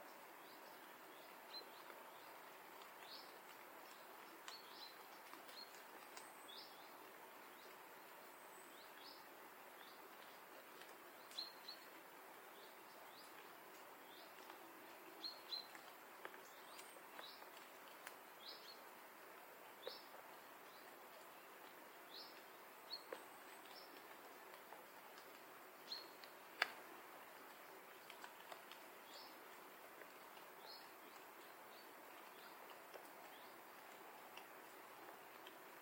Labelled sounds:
Common Chaffinch (Fringilla coelebs)
- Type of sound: call